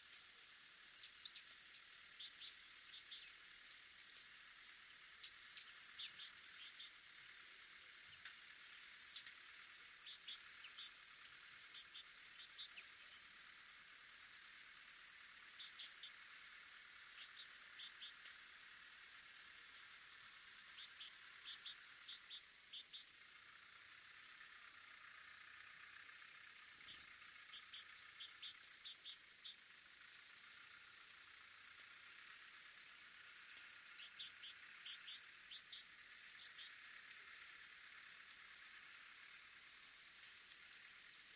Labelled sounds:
Great Tit (Parus major)